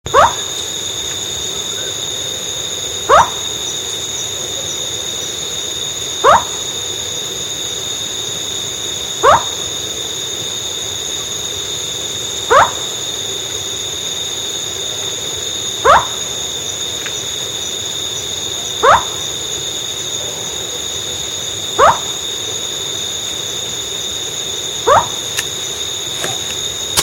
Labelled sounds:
Indian Scops Owl (Otus bakkamoena)
- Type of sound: call
- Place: Anaikatti, Coimbatore, Tamil Nadu, India
- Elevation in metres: 850
- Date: 2013-07-25 11:00